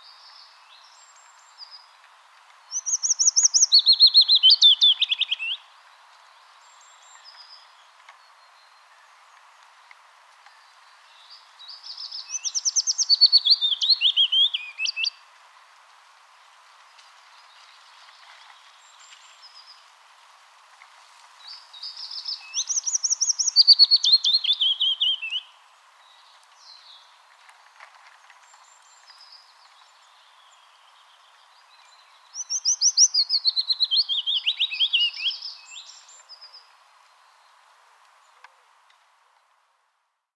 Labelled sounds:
Willow Warbler (Phylloscopus trochilus)
- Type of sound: song